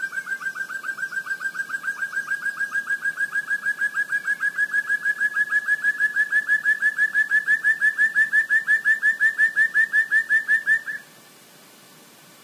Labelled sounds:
Barred Antthrush (Chamaeza mollissima)
- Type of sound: song